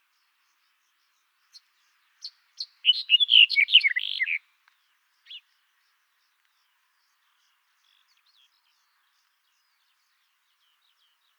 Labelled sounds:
Black-headed Bunting (Emberiza melanocephala)
- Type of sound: song